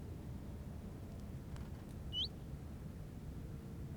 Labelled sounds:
Common Chiffchaff (Phylloscopus collybita)
- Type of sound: call
- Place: Gmina Rydzyna (near Dąbcze), leszczyński, wielkopolskie, Poland
- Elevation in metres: 90
- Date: 2019-08-28 08:34
- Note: Small water reservoir (ca. 40 ha). Recorder Zoom H1